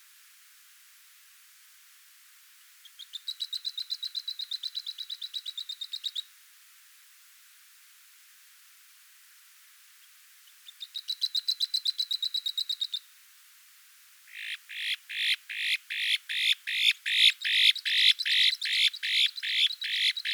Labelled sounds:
Rufous-banded Miner (Geositta rufipennis)